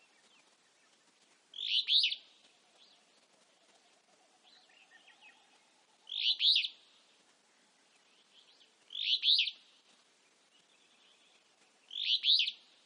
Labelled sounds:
Alder Flycatcher (Empidonax alnorum)